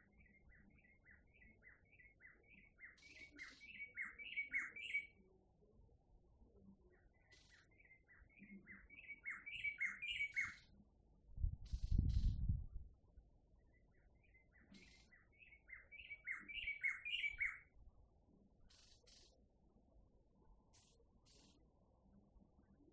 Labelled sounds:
White-browed Robin-Chat (Cossypha heuglini)